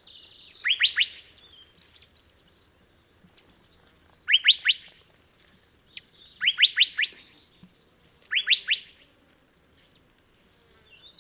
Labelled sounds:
Curve-billed Thrasher (Toxostoma curvirostre)